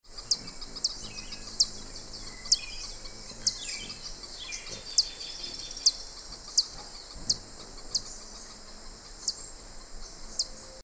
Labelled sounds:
Rufous-crested Coquette (Lophornis delattrei)
- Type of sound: call
- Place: Amazonia Lodge, Manu, Madre de Dios, Peru
- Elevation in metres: 480
- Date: 2016-12-27